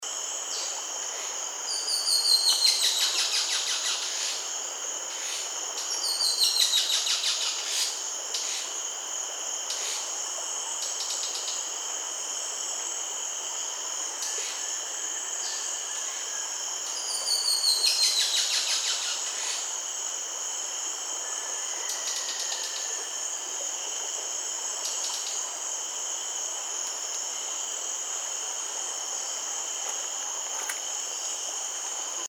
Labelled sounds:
Green-and-rufous Kingfisher (Chloroceryle inda)
- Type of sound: call, song?
- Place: Poti Hill, N Palumeu, Suriname
- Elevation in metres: 170
- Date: 2011-03-13 11:30
- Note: Aggresive response to playback by a bird sitting about 2m up in dense branches over where river flooded edge of forest